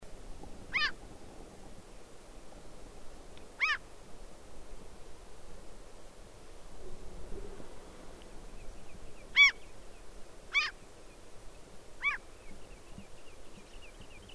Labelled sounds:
Common Gull (Larus canus)
- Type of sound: call
- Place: North East Latvia raised bog, Latvia
- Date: 2010-04-11 11:00
- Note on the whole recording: Bird in loose colony on raised bog